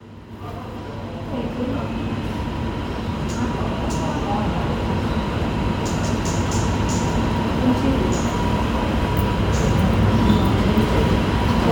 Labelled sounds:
Scarlet-backed Flowerpecker (Dicaeum cruentatum)
- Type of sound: call
- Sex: male
- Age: adult
- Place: Kent Ridge Park, Singapore
- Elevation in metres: 60
- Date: 2020-11-24 11:30